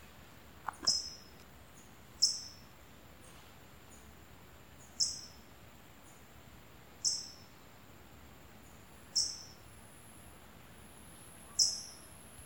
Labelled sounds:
Prothonotary Warbler (Protonotaria citrea)
- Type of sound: call
- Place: Cartagena Botanical Gardens, Turbaco, Bolivar, Colombia
- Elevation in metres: 120
- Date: 2017-11-01 13:47